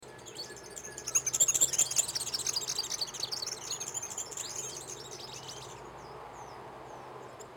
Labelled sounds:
Splendid Fairywren (Malurus splendens)
- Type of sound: call, song
- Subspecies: melanotus
- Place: Hattah-Kulkyne NP, Australia
- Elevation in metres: 60
- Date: 2016-08-13 15:45
- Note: Two birds calling from trees